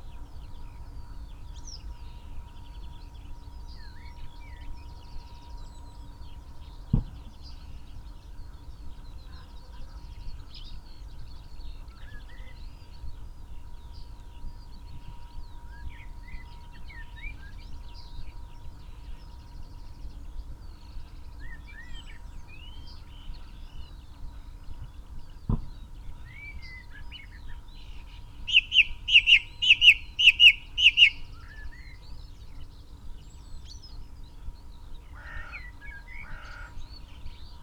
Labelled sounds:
Song Thrush (Turdus philomelos)
- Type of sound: song